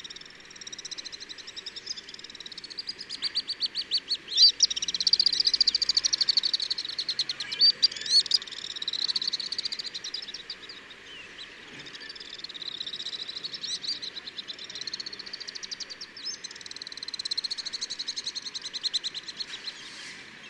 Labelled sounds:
Alpine Swift (Tachymarptis melba)
- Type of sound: flight call